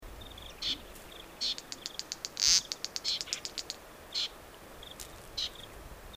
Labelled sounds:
Wren-like Rushbird (Phleocryptes melanops)
- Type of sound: song
- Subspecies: loaensis
- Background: House Wren (call)
- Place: Maria Elena, Chile
- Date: 2010-12-17